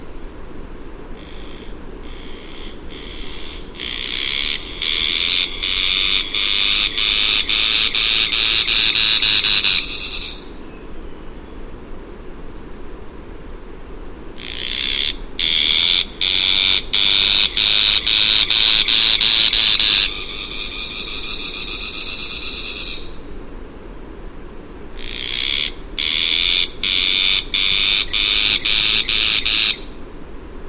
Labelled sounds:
Fire-tufted Barbet (Psilopogon pyrolophus)
- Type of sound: song
- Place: Gede Pangrango National Park, West Java Province, Java, Indonesia
- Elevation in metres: 1700
- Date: 2019-07-04 11:30